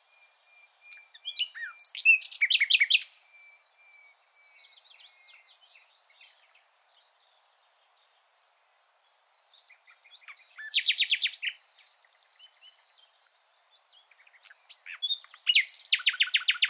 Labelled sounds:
Common Nightingale (Luscinia megarhynchos)
- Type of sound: song